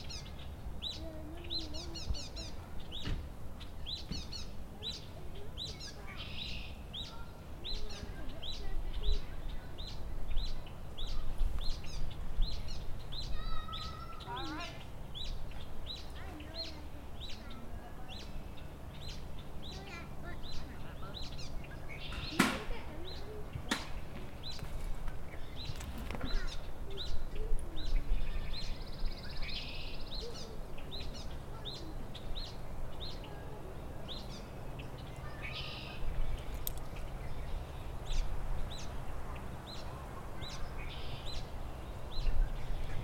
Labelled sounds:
Brown-headed Nuthatch (Sitta pusilla)